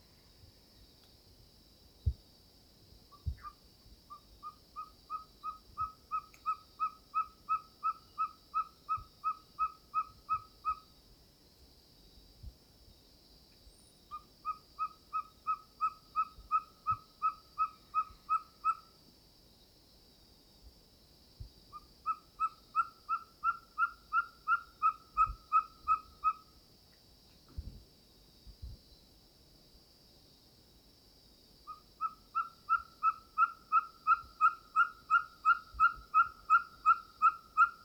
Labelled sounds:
Ferruginous Pygmy Owl (Glaucidium brasilianum)
- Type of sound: song
- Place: Rio Preto, Itanhaém, São Paulo, Brazil
- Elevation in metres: 20
- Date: 2017-06-24 18:30